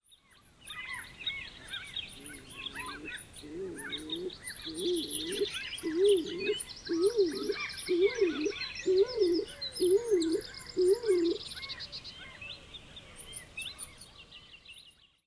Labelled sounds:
Stock Dove (Columba oenas)
- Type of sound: song
- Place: Älgnäs, Skellefteå Municipality, Västerbottens län, Sweden
- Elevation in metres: 20
- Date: 2020-05-16 06:00